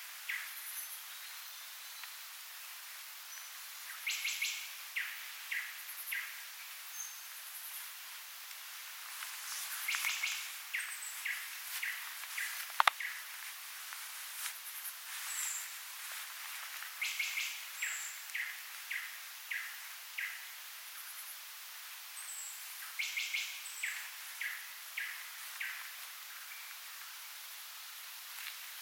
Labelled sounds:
Regent Whistler (Pachycephala schlegelii)
- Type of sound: song